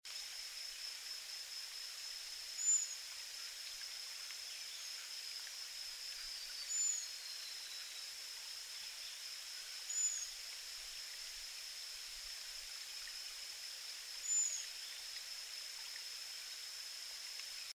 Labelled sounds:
Chestnut-backed Tanager (Stilpnia preciosa)
- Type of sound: song
- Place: Fazenda Santa Rita, Parque Nacional da Serra do Itajaí, Indaial, Santa Catarina, Brazil
- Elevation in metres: 740
- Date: 2009-10-22